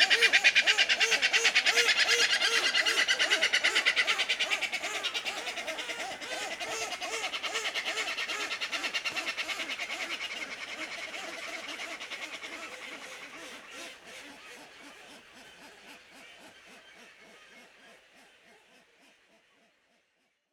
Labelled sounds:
Westland Petrel (Procellaria westlandica)